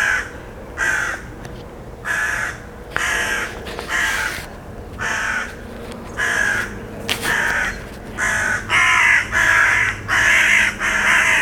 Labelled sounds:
Hooded Crow (Corvus cornix)
- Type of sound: alarm call